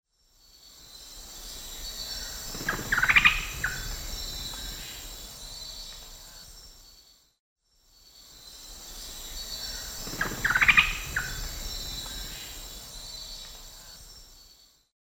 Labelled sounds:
White-tailed Trogon (Trogon chionurus)
- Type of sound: alarm call
- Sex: male
- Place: Esmeraldas: Gualpi de Ónzole, Río Ónzole, Ecuador
- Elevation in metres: 60
- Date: 1999-08-14